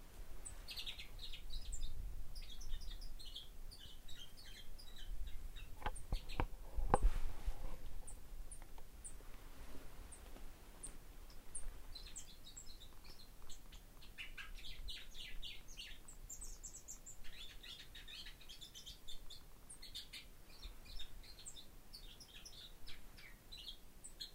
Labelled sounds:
Patagonian Yellow Finch (Sicalis lebruni)
- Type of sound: song